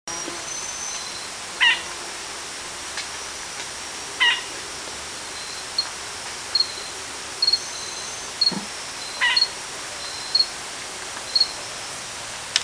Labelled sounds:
Pale-bellied Tyrant-Manakin (Neopelma pallescens)
- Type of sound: call
- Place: Comodoro, Mato Grosso, Brazil
- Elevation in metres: 550
- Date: 2003-04-02 07:06
- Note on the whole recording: Campinarana - natural and after playback